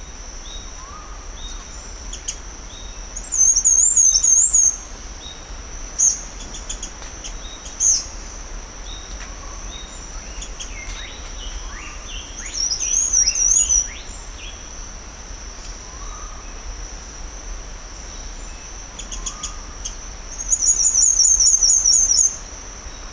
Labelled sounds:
Yellow-breasted Warbler (Phylloscopus montis)